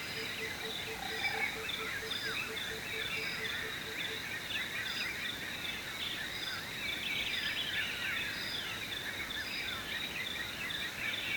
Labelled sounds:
African Broadbill (Smithornis capensis)